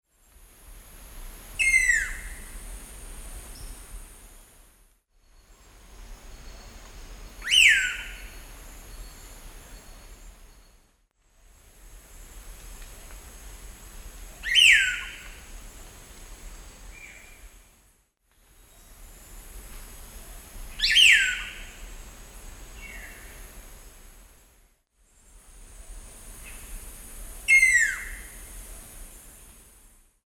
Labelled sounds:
Rufous Piha (Lipaugus unirufus)
- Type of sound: song
- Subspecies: castaneotinctus
- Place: Esmeraldas: Playa de Oro, village and vicinity, Río Santiago, Ecuador
- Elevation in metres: 240
- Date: 1997-09-14